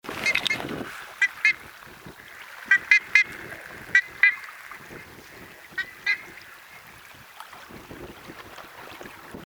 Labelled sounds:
Black-faced Ibis (Theristicus melanopis)
- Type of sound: call
- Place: Laguna BAX37, Santa Cruz, Argentina
- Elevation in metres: 1400
- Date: 2018-01-15 20:30
- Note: Pair flushed, about 80ft away